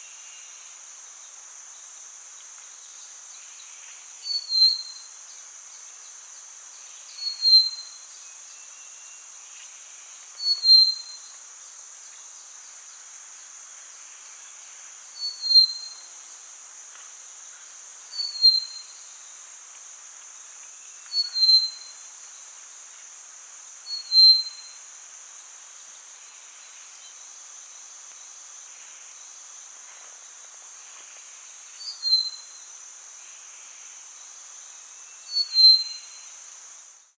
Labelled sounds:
Jameson's Wattle-eye (Platysteira jamesoni)